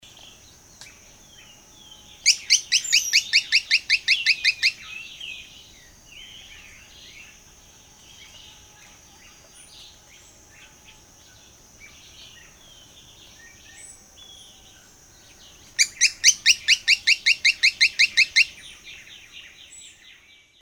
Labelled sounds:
Kaempfer's Tody-Tyrant (Hemitriccus kaempferi)
- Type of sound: song
- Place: Reserva Volta Velha, Itapoá, SC, Brazil
- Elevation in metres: 10
- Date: 2002-12-01 07:12
- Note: Low canopy, humid forest on white sand beside a river. Fifteen minutes after playback